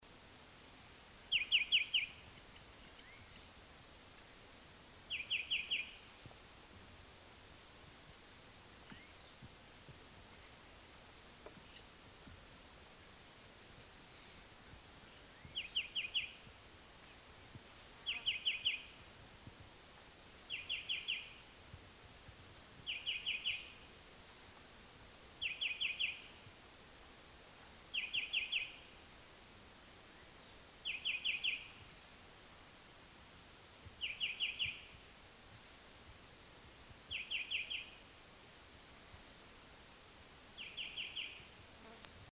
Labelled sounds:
Green Shrike-Vireo (Vireolanius pulchellus)
- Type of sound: song
- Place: Rio Bravo Research Area, Orange Walk Dist., Belize
- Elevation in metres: 100
- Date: 1994-02-22